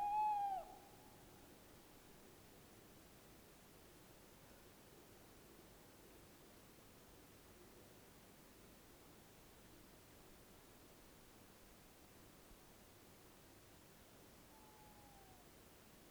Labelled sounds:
Tawny Owl (Strix aluco)
- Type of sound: call